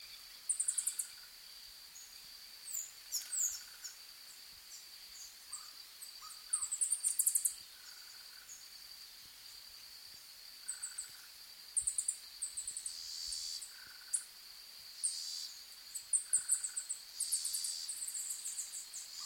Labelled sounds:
Brassy-breasted Tanager (Tangara desmaresti)
- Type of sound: call, song
- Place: Doutor Pedrinho, Santa Catarina, Brazil
- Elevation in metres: 500
- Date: 2016-01-23 09:54